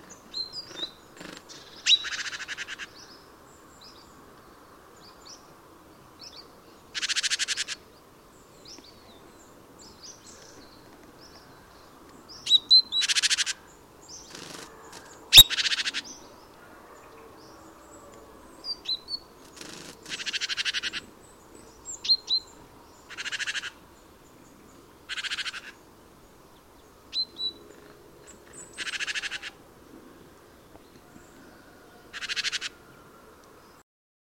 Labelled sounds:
Great Tit (Parus major)
- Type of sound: call